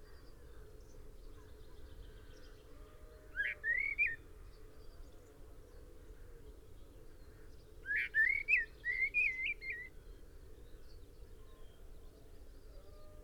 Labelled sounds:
Common Blackbird (Turdus merula)
- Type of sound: song